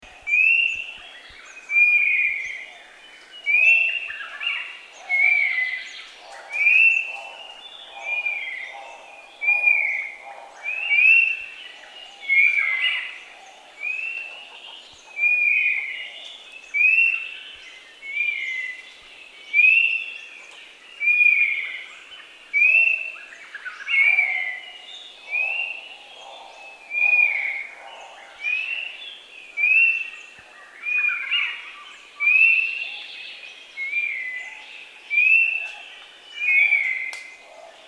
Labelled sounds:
White-chested Alethe (Chamaetylas fuelleborni)
- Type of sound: song
- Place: Chowo Forest patch, Nyika NP, Zambia
- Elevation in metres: 2200
- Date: 2015-12-01 05:56
- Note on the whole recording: Same bird as XC312005